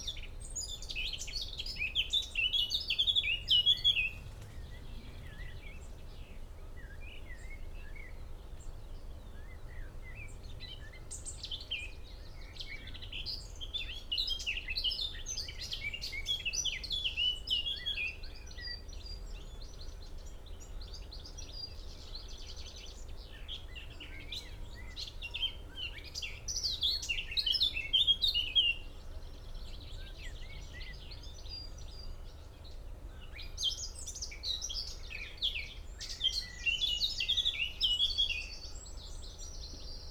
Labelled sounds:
Eurasian Blackcap (Sylvia atricapilla)
- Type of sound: song